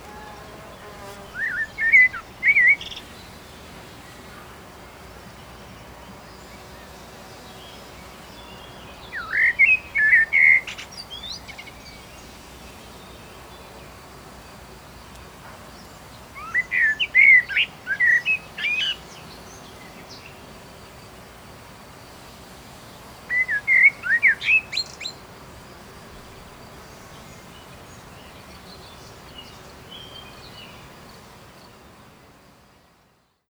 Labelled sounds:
Common Blackbird (Turdus merula)
- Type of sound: song